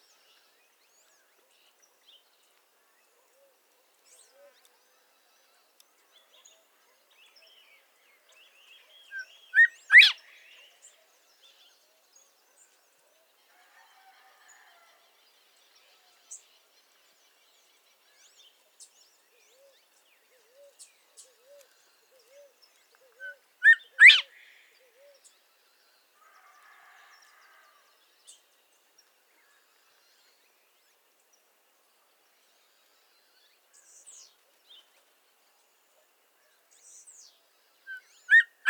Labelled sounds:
Crested Bobwhite (Colinus cristatus)
- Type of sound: song